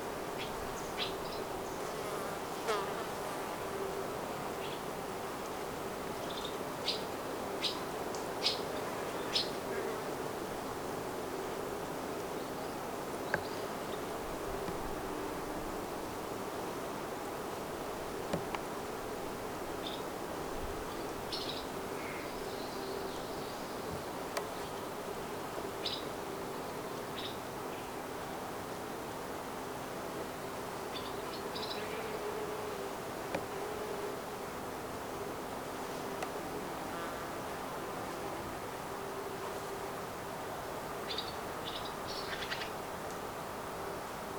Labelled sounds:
Barn Swallow (Hirundo rustica)
- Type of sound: call